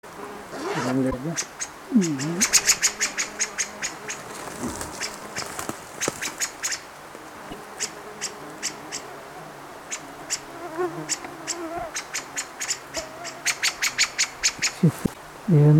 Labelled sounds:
Dusky Thrush (Turdus eunomus)
- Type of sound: alarm call
- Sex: female
- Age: adult
- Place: Momskiy Natsional'nyy Ulus, Sakha Republic, Russian Federation
- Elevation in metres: 480
- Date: 2021-06-12 15:30